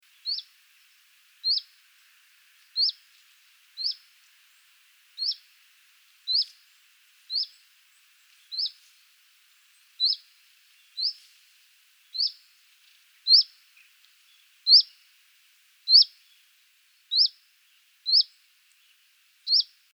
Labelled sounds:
Common Chiffchaff (Phylloscopus collybita)
- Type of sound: "Sweeo-call", call
- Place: Til-Châtel, Côte-d'Or, Bourgogne Franche-Comté, France
- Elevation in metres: 260
- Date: 2017-09-20 19:00
- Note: Recorded in my garden, in a hedge. I think of a Phylloscopus sp